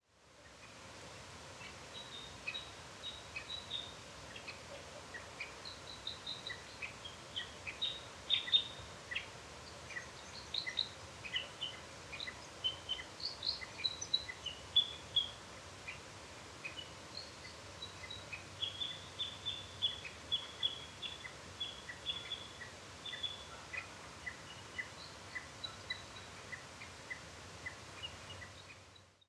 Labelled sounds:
Parrot Crossbill (Loxia pytyopsittacus)
- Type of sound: flight call, song
- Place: Bullmark, Umeå Municipality, Västerbotten County, Sweden
- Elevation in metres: 70
- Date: 2023-09-18 09:00